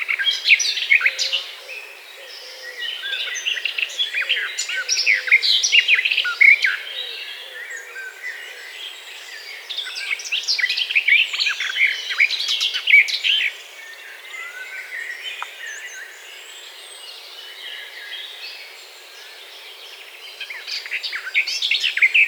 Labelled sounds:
Garden Warbler (Sylvia borin)
- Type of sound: song